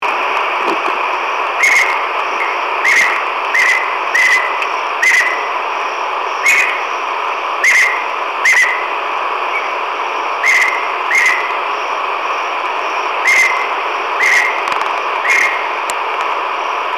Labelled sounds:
Lesser Necklaced Laughingthrush (Garrulax monileger)
- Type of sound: call
- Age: adult
- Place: Homalin (near Nampagan), Hkamti, Sagaing Region, Myanmar
- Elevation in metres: 170
- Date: 2012-03-05 16:30